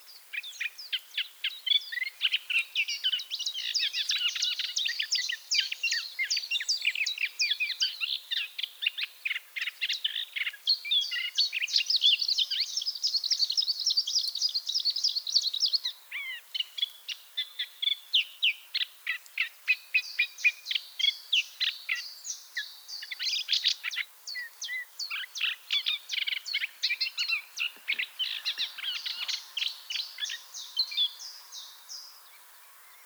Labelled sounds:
Moustached Warbler (Acrocephalus melanopogon)